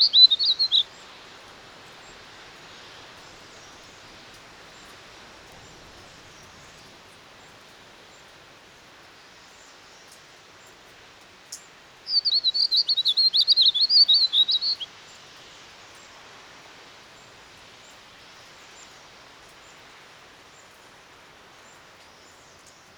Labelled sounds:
Verditer Flycatcher (Eumyias thalassinus)
- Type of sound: song